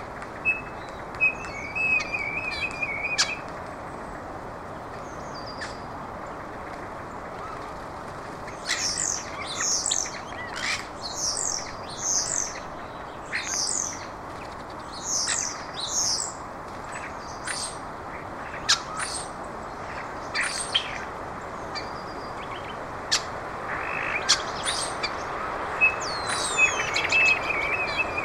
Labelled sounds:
Common Starling (Sturnus vulgaris)
- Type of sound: song